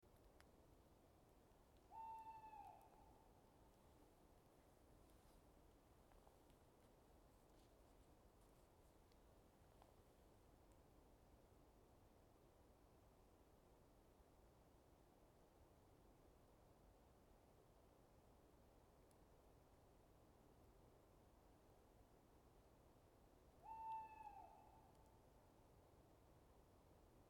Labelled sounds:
Tawny Owl (Strix aluco)
- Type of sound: call
- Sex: male
- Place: Gothenburg, Göteborg, Västra Götalands län, Sweden
- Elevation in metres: 60
- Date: 2015-02-11 19:00